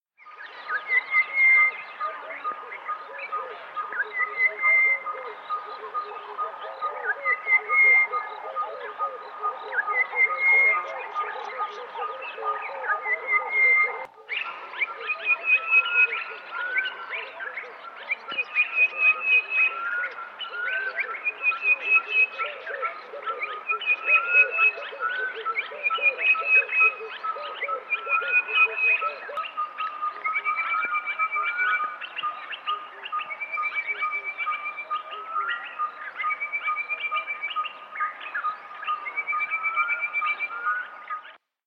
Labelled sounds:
Orange-breasted Bushshrike (Chlorophoneus sulfureopectus)
- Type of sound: song
- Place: Southwell, near Port Alfred, Eastern Cape, South Africa
- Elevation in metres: 260
- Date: 2002-12-14 07:30
- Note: Three variations of the song from a bird calling at the edge of a well-wooded farmyard